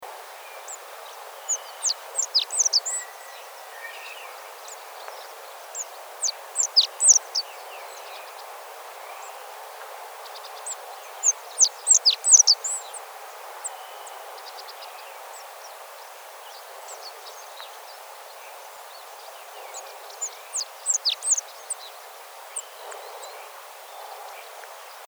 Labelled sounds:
Godlewski's Bunting (Emberiza godlewskii)
- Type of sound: song
- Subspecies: godlewskii
- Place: Baxi Forest, nr RuoErGai, Sichuan, China
- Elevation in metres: 3500
- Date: 2013-06-03 09:22
- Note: Same individual as XC161396, presumably a male (pair present)